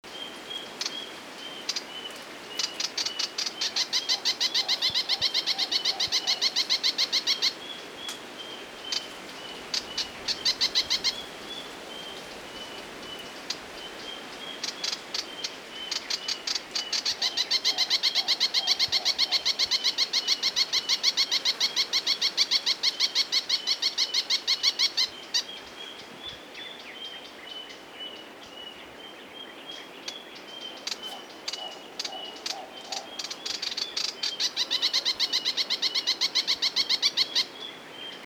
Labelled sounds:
Olive Sunbird (Cyanomitra olivacea)
- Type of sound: call
- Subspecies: ragazzii
- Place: Lembus Central, Eldama Ravine, Baringo County, Kenya
- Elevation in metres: 2500
- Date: 2020-03-11 12:00